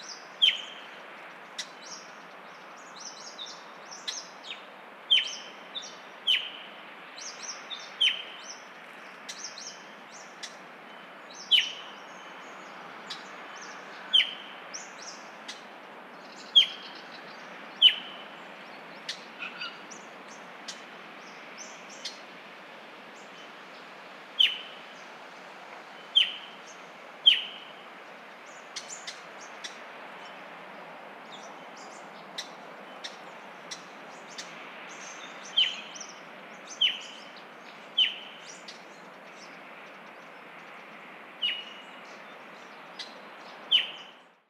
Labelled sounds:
New Holland Honeyeater (Phylidonyris novaehollandiae)
- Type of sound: call